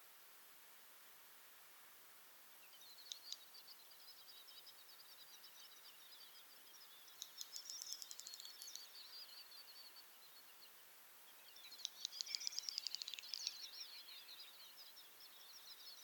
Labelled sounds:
Great Snipe (Gallinago media)
- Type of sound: song